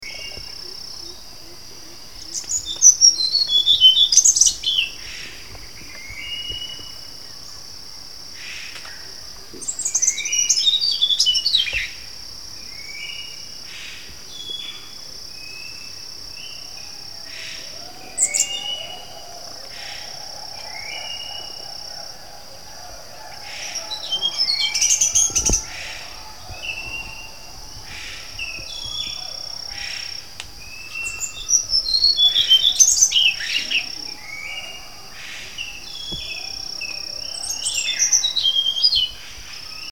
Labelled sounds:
Pale-chinned Blue Flycatcher (Cyornis poliogenys)
- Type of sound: song
- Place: Dibru-Saikhowa National Park, Assam, India
- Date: 1998-01-03